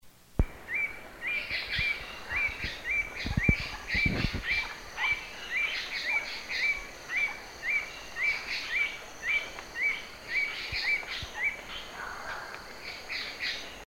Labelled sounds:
Fulvous-chinned Nunlet (Nonnula sclateri)
- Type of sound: song
- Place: Rio Purus, state of Acre, Brazil
- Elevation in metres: 100
- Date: 2007-08-23 09:00
- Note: in a bamboo patch